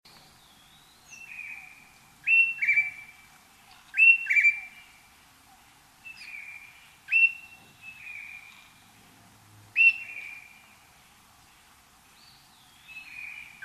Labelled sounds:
Tufted Titmouse (Baeolophus bicolor)
- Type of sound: song
- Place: Dividing Creek, NJ, United States
- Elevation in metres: 0
- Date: 2009-05-11 08:00